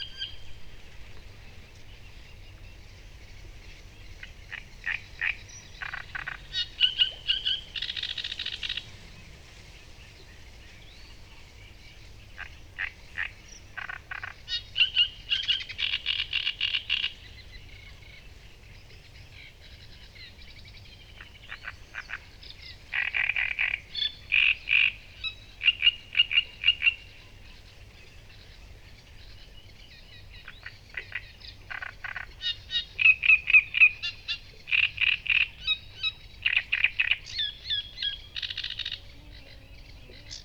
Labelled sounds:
Great Reed Warbler (Acrocephalus arundinaceus)
- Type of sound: song